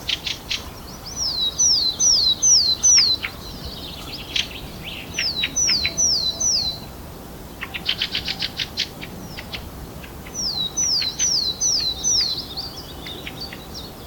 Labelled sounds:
Willow Tit (Poecile montanus)
- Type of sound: song
- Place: Rhineland-Palatinate (near Ulmen), Rheinland-Pfalz, Germany
- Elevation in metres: 440
- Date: 2017-04-07 11:15